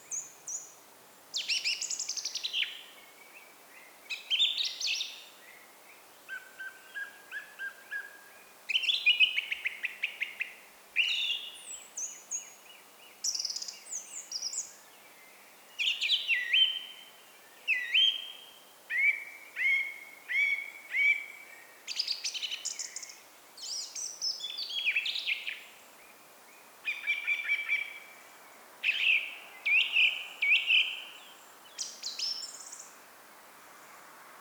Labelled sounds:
Song Thrush (Turdus philomelos)
- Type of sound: song